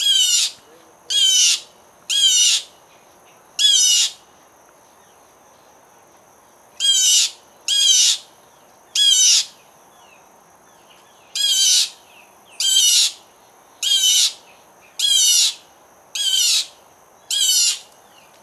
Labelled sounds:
Blue Jay (Cyanocitta cristata)
- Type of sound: song
- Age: adult
- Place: Green Cay Nature Center & Wetlands (near Boynton Beach), Palm Beach County, Florida, United States
- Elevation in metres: 10
- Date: 2016-09-30 09:00